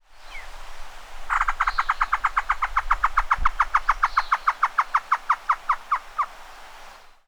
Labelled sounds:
Great Antshrike (Taraba major)
- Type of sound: song
- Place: Pooks Hill Lodge (near Springfield), Cayo District, Belize
- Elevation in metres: 90
- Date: 2023-04-20 11:13